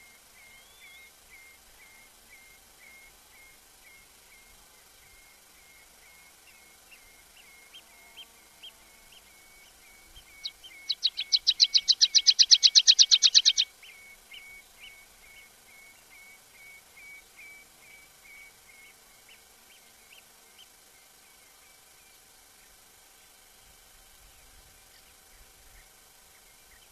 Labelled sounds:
Meadow Pipit (Anthus pratensis)
- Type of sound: song